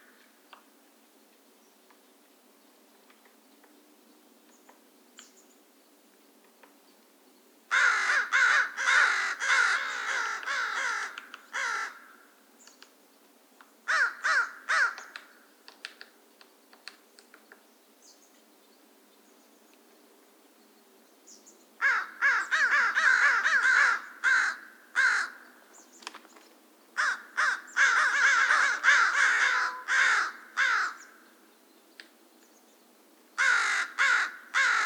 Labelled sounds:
American Crow (Corvus brachyrhynchos)
- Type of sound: call